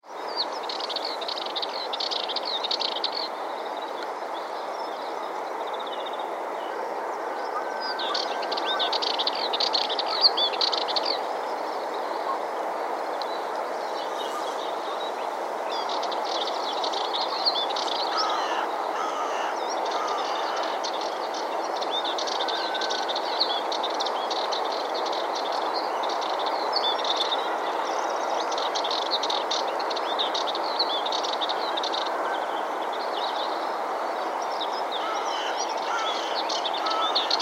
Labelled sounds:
Sardinian Warbler (Curruca melanocephala)
- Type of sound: song
- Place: Miradoiro Pedra da rá, Ribeira, Galicia, Spain
- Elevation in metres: 150
- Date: 2022-03-04 14:30
- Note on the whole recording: Breaking waves in background